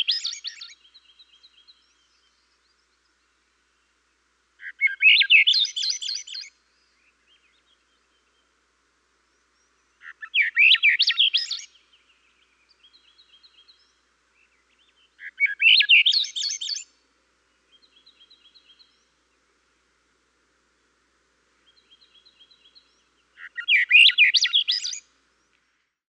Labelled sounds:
Swainson's Thrush (Catharus ustulatus)
- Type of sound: song